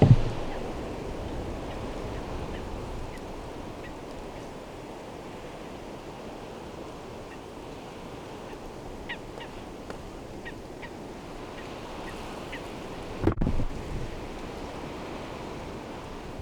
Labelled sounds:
Gyrfalcon (Falco rusticolus)
- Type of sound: song